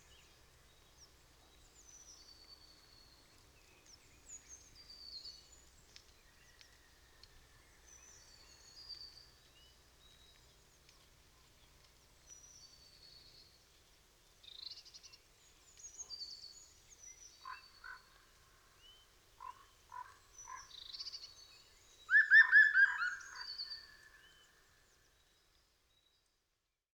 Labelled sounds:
European Green Woodpecker (Picus viridis)
- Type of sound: song